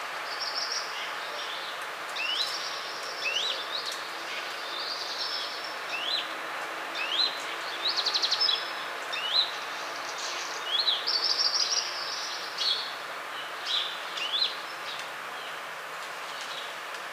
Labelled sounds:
Western Bonelli's Warbler (Phylloscopus bonelli)
- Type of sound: call
- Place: Montpellier, Hérault, Occitanie, France
- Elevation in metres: 40
- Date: 2024-03-21 07:37
- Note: early migrator